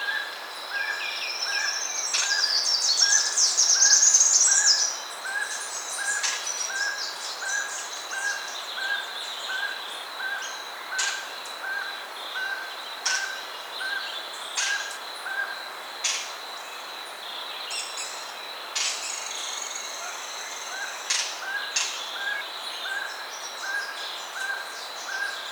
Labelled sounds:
Crimson-rumped Toucanet (Aulacorhynchus haematopygus)
- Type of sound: song